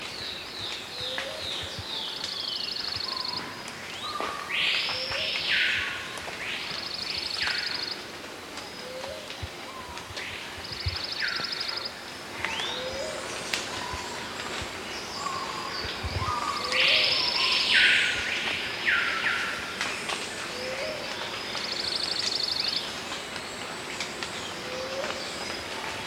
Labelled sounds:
Tooth-billed Wren (Odontorchilus cinereus)
- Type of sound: song
- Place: Rio Cristalino Jungle Lodge, Mato Grosso, Brazil
- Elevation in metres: 200
- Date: 2005-07-21 07:00
- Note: ID certainty 100%. (Archiv. tape 372 side A track 5 seq. A)